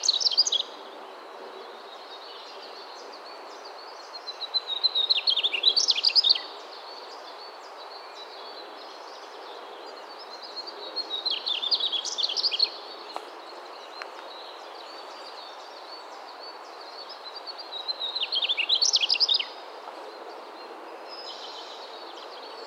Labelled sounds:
Mugimaki Flycatcher (Ficedula mugimaki)
- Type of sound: song